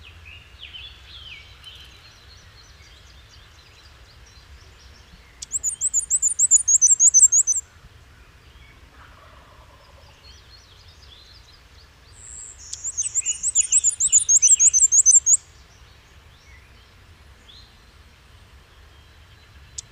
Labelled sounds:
Black-and-white Warbler (Mniotilta varia)
- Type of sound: song